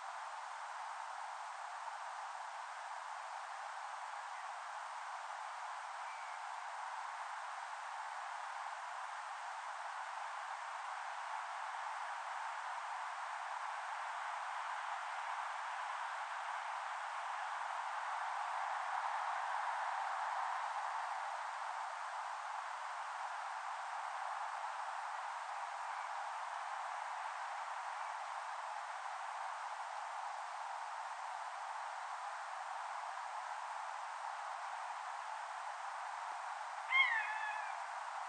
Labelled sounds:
Eurasian Jay (Garrulus glandarius)
- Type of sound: call